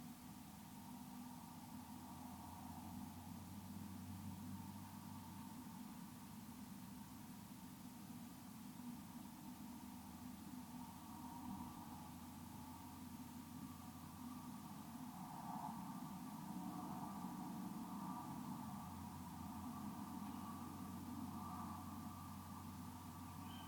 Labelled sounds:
Tawny Owl (Strix aluco)
- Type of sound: call